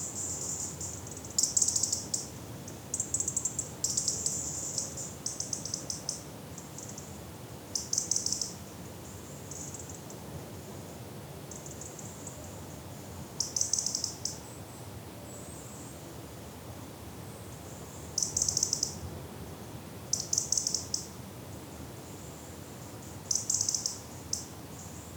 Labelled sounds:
European Robin (Erithacus rubecula)
- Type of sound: call